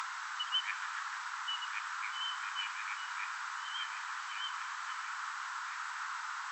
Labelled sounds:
Mallard (Anas platyrhynchos)
- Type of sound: flight call, song
- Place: Augsburg, Haunstetten-Ost, Siebentischwald, Germany
- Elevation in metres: 500
- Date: 2015-12-29 17:00
- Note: "wisteling song of drakes & flight call" - in mixed forest -- sound was trapped --- 'in flight'